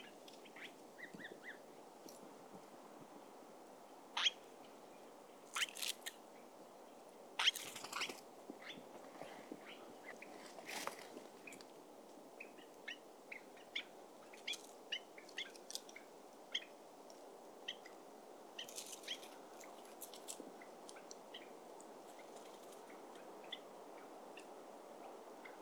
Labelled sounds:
Siberian Jay (Perisoreus infaustus)
- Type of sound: call
- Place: Överrödå, Umeå, Västerbottens län, Sweden
- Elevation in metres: 280
- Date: 2017-08-23 09:00
- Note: Contact calls between two birds